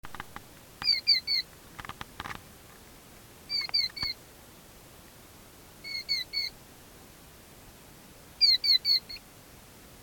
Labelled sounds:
Paramillo Tapaculo (Scytalopus canus)
- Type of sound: call?
- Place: Cerro Plateado, Salgar, Antioquia, Colombia
- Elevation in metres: 3400
- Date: 2014-08-07 10:20